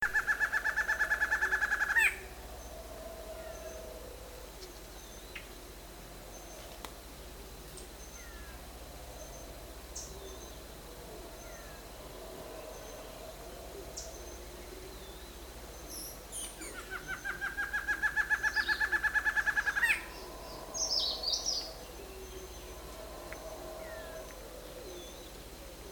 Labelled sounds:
Barred Antshrike (Thamnophilus doliatus)
- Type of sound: song
- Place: Tikal National Park, old airstrip, Peten, Guatemala
- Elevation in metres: 240
- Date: 2016-12-18 07:00